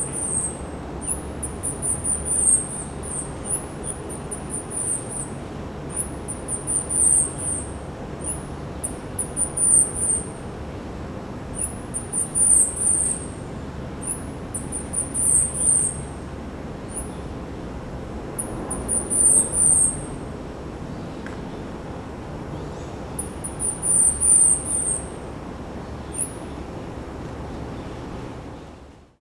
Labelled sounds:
Pectoral Sparrow (Arremon taciturnus)
- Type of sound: song